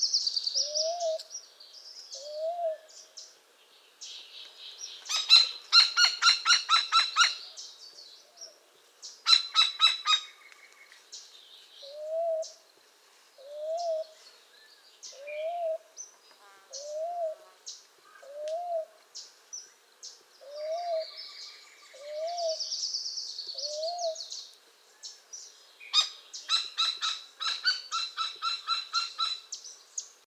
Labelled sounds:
Common Ground Dove (Columbina passerina)
- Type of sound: song